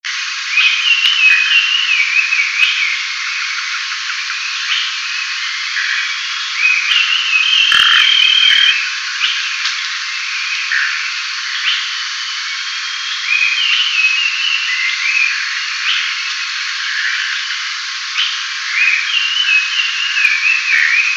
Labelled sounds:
Abyssinian Thrush (Turdus abyssinicus)
- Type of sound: song
- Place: Nyumbanitu, Udzungwa Mts, Iringa Region, Tanzania
- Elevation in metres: 1720
- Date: 1992-03-22 06:18
- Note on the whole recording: African Goshawk - call - a display call done mostly in early morning - often the first species to be heard. A few frogs and toads heard - possible also insects